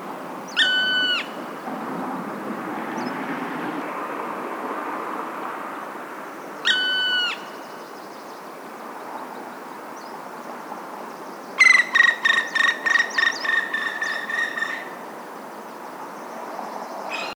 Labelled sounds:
Black Woodpecker (Dryocopus martius)